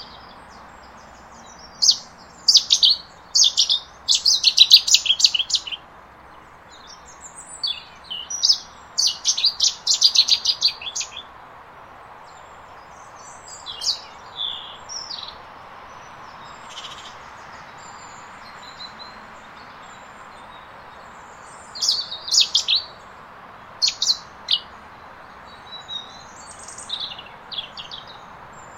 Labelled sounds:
Cetti's Warbler (Cettia cetti)
- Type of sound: song